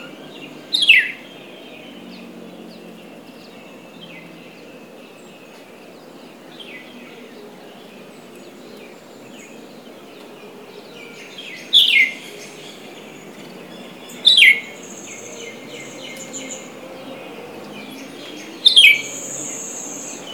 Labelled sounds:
Red-whiskered Bulbul (Pycnonotus jocosus)